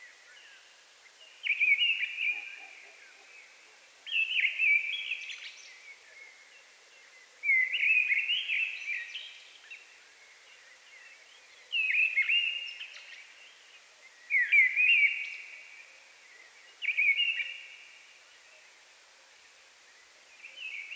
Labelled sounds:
Mistle Thrush (Turdus viscivorus)
- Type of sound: song